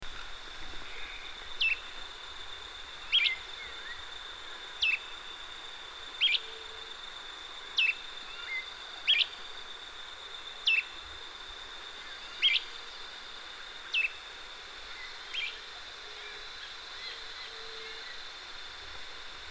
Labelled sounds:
Bran-colored Flycatcher (Myiophobus fasciatus)
- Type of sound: song
- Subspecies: flammiceps
- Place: Forestal Belga (Cruce Caballero), San Pedro, Misiones, Argentina
- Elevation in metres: 420
- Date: 2019-10-12 10:00
- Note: BLL519-23 "AVES ARGENTINAS/AOP Inventario Fauna"